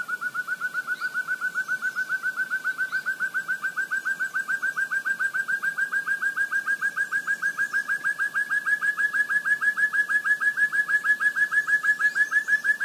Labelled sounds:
Barred Antthrush (Chamaeza mollissima)
- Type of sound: song